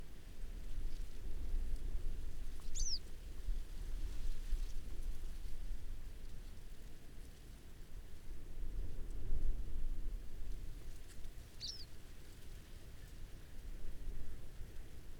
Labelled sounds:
Western Yellow Wagtail (Motacilla flava)
- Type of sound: call, flight call
- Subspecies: flavissima
- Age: adult
- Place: Ryedale District (near West Lutton), North Yorkshire, England, United Kingdom
- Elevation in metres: 110
- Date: 2020-07-29 06:30